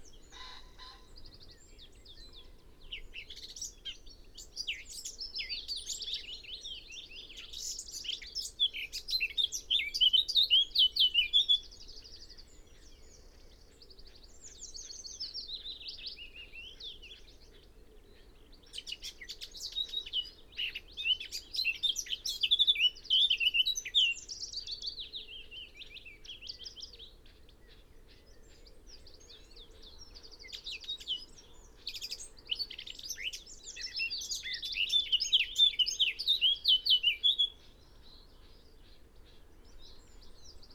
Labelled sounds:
Willow Warbler (Phylloscopus trochilus)
- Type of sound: song